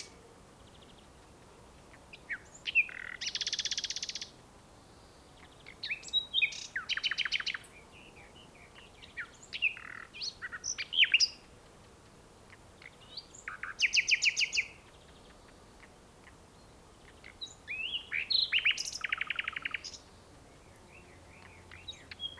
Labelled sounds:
Common Nightingale (Luscinia megarhynchos)
- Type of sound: song